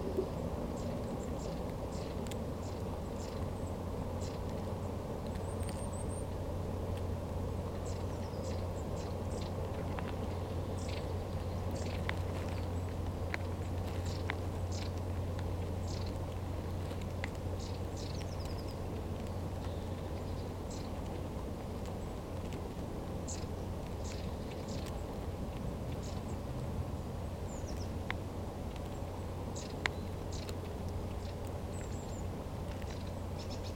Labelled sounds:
Long-tailed Tit (Aegithalos caudatus)
- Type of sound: call